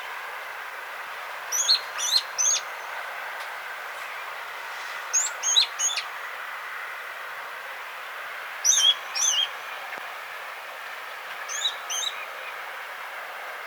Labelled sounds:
Chiguanco Thrush (Turdus chiguanco)
- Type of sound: call